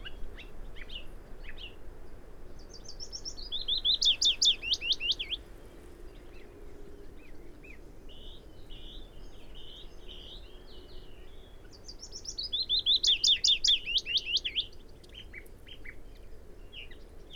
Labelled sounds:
Willow Warbler (Phylloscopus trochilus)
- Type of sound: song
- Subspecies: trochilus
- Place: Ryedale District (near West Lutton), North Yorkshire, England, United Kingdom
- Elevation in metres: 90
- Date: 2022-05-11 07:03